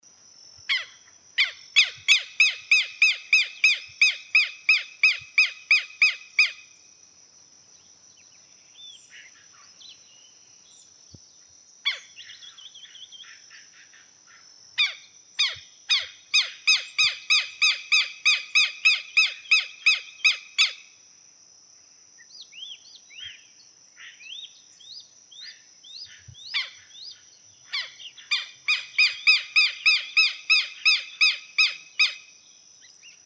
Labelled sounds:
Southern Lapwing (Vanellus chilensis)
- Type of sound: song
- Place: Rio Preto, Itanhaém, São Paulo, Brazil
- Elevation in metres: 20
- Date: 2016-12-18 08:30